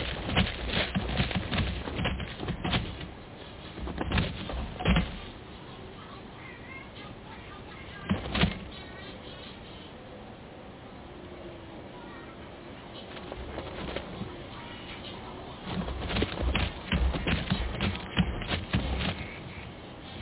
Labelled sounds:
Cory's Shearwater (Calonectris borealis)
- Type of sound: begging call